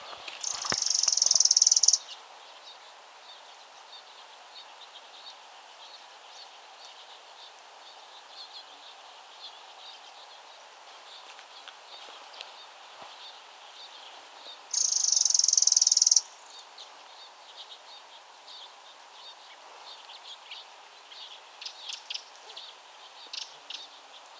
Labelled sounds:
Eurasian Wren (Troglodytes troglodytes)
- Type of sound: alarm call
- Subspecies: islandicus
- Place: Southern Region, Iceland
- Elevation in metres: 110
- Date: 2018-08-14 08:00